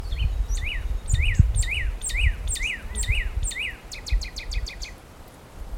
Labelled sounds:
Northern Cardinal (Cardinalis cardinalis)
- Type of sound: call, song
- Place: Bill Williams River National Wildlife Refuge--gate to Kohen Ranch, La Paz County, Arizona, United States
- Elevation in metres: 160
- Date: 2019-04-15 16:04
- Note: Same bird as XC475880 and XC475881